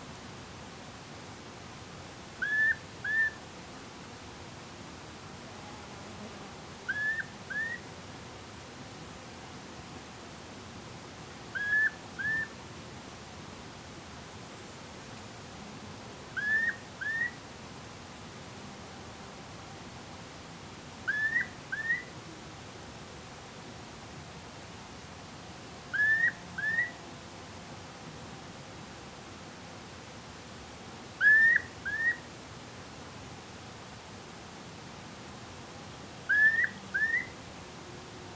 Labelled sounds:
Santa Marta Antpitta (Grallaria bangsi)
- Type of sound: song